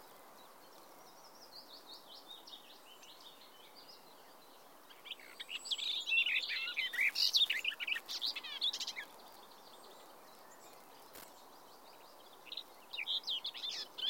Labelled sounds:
Garden Warbler (Sylvia borin)
- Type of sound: song